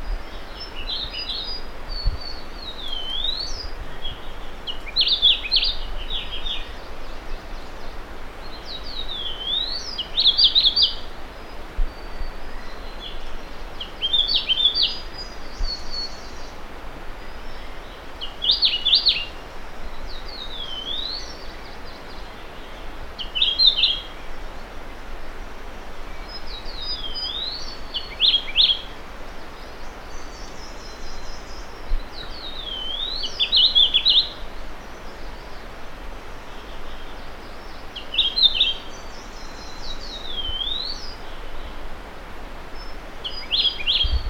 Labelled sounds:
Bianchi's Warbler (Phylloscopus valentini)
- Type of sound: song